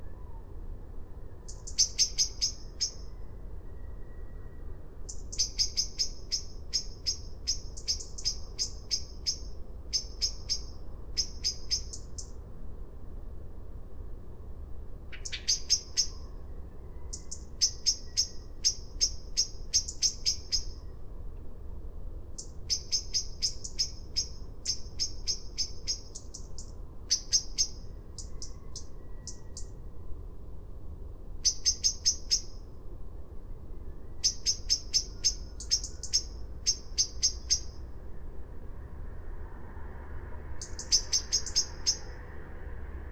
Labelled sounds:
Common Blackbird (Turdus merula)
- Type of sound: call
- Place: Feuguerolles-Bully (Feuguerolles bourg), Calvados, Normandie, France
- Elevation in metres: 60
- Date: 2023-12-17 07:30